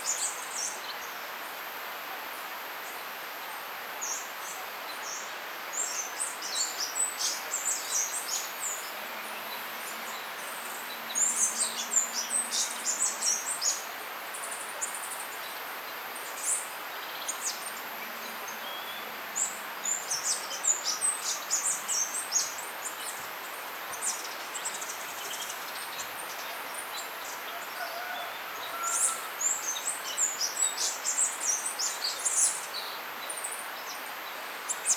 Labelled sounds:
Dusky-faced Tanager (Mitrospingus cassinii)
- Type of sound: song